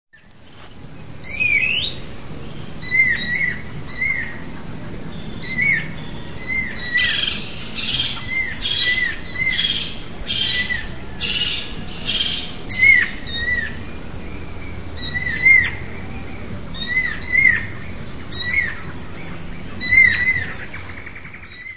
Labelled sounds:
Clay-colored Thrush (Turdus grayi)
- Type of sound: call
- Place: La Cañada, Monte Tabor, Managua, Nicaragua
- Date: 2003-06-12